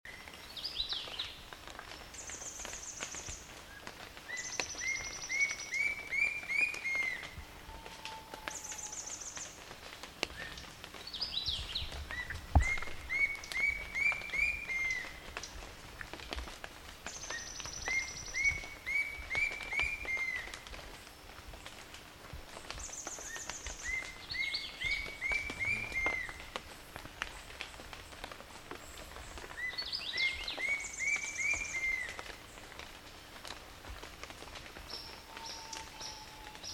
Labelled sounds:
Dusky-capped Greenlet (Pachysylvia hypoxantha)
- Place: PNN Chiribiquete, cuñaré, Colombia
- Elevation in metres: 350
- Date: 2000-01-11